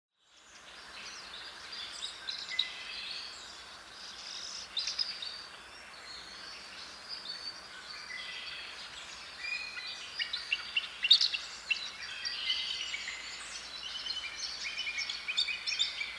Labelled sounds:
Bald Eagle (Haliaeetus leucocephalus)
- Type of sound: flight call
- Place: Wisconsin Point, Douglas County, Wisconsin, United States
- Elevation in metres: 190
- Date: 2014-10-23 15:38
- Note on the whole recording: adult pair in flight near harbor inlet